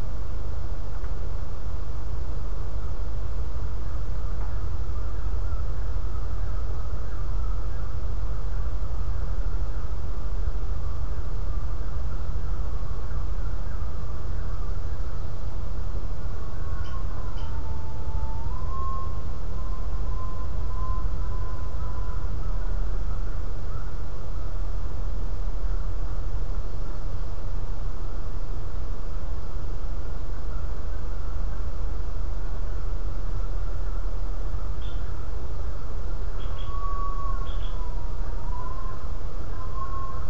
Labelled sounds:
Black Tinamou (Tinamus osgoodi)
- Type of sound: song